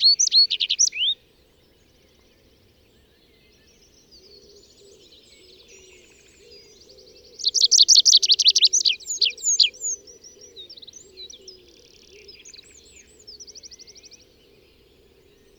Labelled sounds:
Tree Pipit (Anthus trivialis)
- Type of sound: song